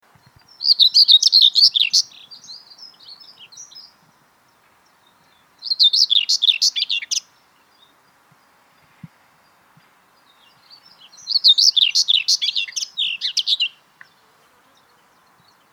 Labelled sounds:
Common Whitethroat (Curruca communis)
- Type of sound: song
- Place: Generaal Willems Park, Knokke-Heist, West-Vlaanderen, Belgium
- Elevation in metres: 10
- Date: 2015-05-10